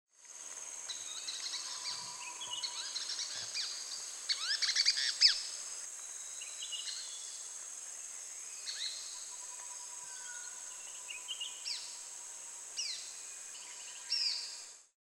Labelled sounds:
Whiskered Treeswift (Hemiprocne comata)